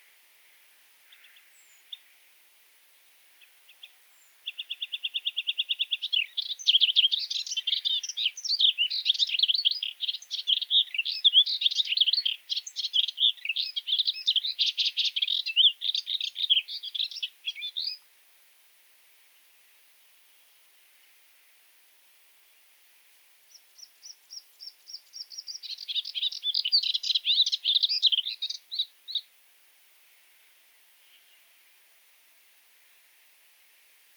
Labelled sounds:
Melodious Warbler (Hippolais polyglotta)
- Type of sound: song
- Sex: male
- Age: adult
- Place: Ellecom, Rheden, Gelderland, Netherlands
- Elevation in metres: 10
- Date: 2015-06-11 13:07